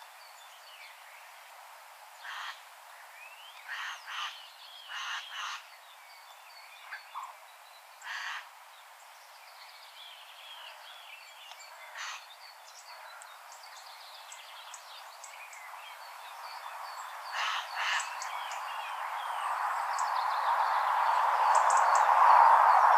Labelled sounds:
Eurasian Jay (Garrulus glandarius)
- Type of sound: call